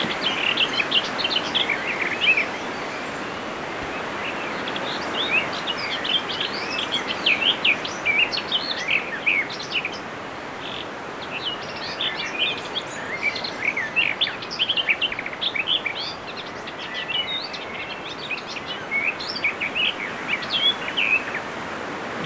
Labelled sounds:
Garden Warbler (Sylvia borin)
- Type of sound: song
- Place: Gedser, Danmarksgade, Denmark
- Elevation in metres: 8
- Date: 2016-06-26 04:11
- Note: Same as : XC324833 XC324834 (Notes to XC324833 was: Found this Sylvia (which I strongly feel it is) singing in my garden as I was about to leave for a migration count. While passing it I thought ‘Garden Warbler’ (Sylvia borin, and the first gut feeling is often correct), however a second though lead me to Blackcap (Sylvia atricapilla). Garden warbler because it is a deep song and no high pitched notes. My doubts for calling it a Garden warbler is due to its fast speed and more variable than I am used to – hence my suspicion if it could be a Blackcap imitating Garden warbler! Will upload a few tracks of the same individual. Thanks for helping, Louis)